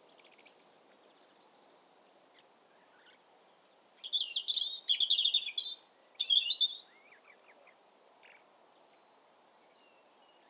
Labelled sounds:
European Robin (Erithacus rubecula)
- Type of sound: song